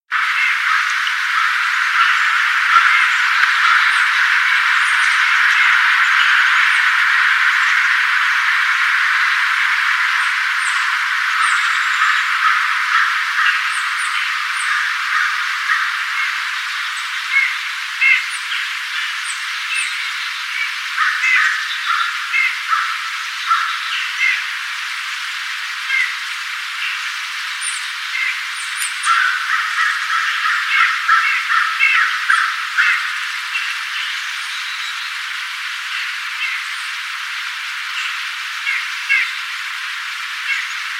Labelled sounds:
White-breasted Nuthatch (Sitta carolinensis)
- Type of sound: call
- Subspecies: carolinensis
- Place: Overland Park Arboretum & Botanical Gardens, Johnson County, Kansas, United States
- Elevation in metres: 300
- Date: 2015-12-12 12:30